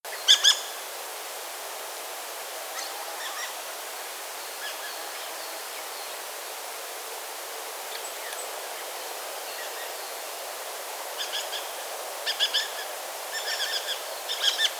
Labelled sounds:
Dusky Thrush (Turdus eunomus)
- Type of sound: call
- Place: Baikal Ringing Station, Tankhoy, Irkutsk, Russian Federation
- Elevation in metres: 440
- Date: 2018-05-15 08:31